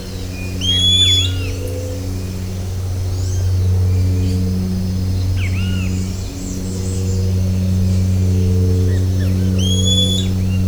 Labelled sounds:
Southern Beardless Tyrannulet (Camptostoma obsoletum)
- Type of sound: call
- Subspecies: obsoletum
- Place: Canal do Camboatá, Niterói, Rio de Janeiro, Brazil
- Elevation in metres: 0
- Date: 2020-11-24 07:00
- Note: Mangrove